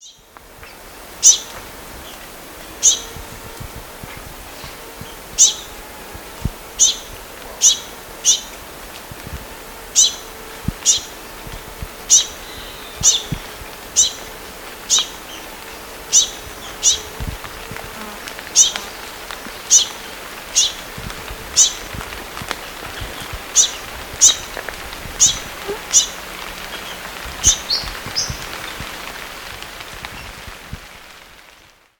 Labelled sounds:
Magnolia Warbler (Setophaga magnolia)
- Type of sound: call
- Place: Chan Chich Lodge, Belize
- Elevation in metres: 140
- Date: 2014-12-27 09:33